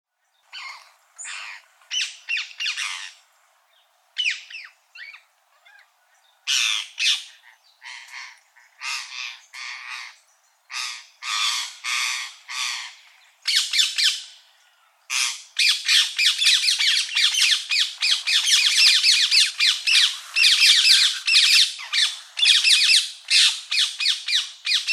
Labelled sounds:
Rose-ringed Parakeet (Psittacula krameri)
- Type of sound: call